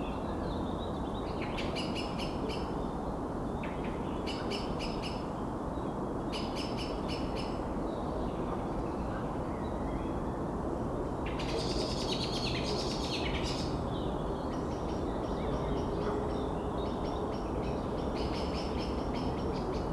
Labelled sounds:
Common Blackbird (Turdus merula)
- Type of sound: song